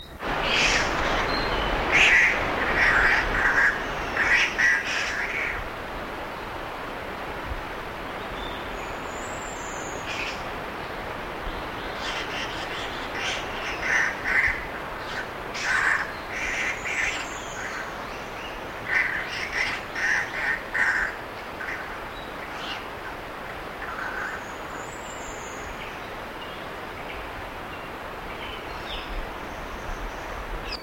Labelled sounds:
Bornean Treepie (Dendrocitta cinerascens)
- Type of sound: call
- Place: Sabah, Mt. Kinabalu, lower parts of the park around Park HQ, Malaysia
- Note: Previously published on AVoCet as AV5049. Certainty: 100%. ID determined by: not specifically indicated; recordist normally sees birds recorded and indicates if any question. GPS: estimate from Google Earth. Recorded 5-7 Jul 1997